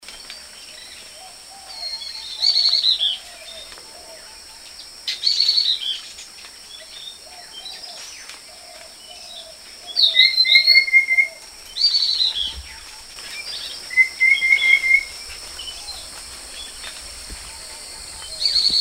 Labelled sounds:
Buff-chested Babbler (Cyanoderma ambiguum)
- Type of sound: call, song
- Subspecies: ambiguum
- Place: Tea plantation, Golaghat, Assam, India
- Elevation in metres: 80
- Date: 2012-12-25 15:30